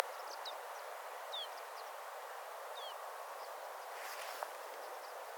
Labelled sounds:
Snow Bunting (Plectrophenax nivalis)
- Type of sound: call
- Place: Sandy Hook, Monmouth Co., NJ, United States
- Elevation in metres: 0
- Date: 2020-12-28 08:00
- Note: On Beach